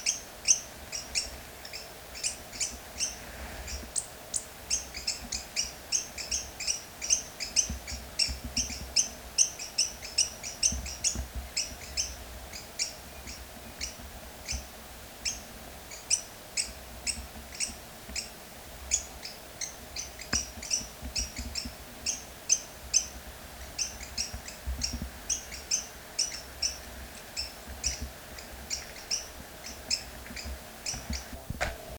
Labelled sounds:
White-lored Warbler (Myiothlypis conspicillata)
- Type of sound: call